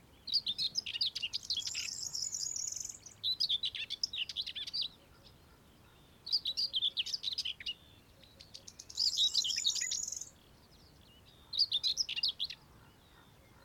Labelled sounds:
Common Whitethroat (Curruca communis)
- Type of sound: song
- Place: Gmina Góra (near Radosław), górowski, Dolnośląskie, Poland
- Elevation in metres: 80
- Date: 2021-05-15 09:26
- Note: Large meadows complex in small river valley. Small reed bed along the gravel road with scattered willows. Recorder Zoom H1n. No edit